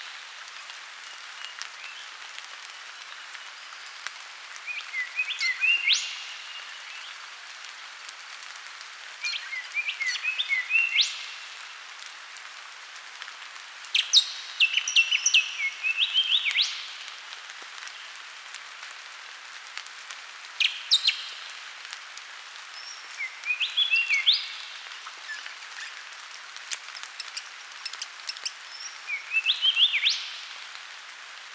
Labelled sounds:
Australian Golden Whistler (Pachycephala pectoralis)
- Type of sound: song